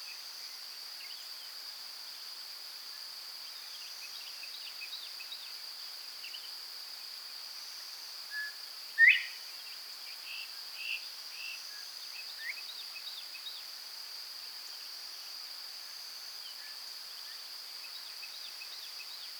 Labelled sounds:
Northern Bobwhite (Colinus virginianus)
- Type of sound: song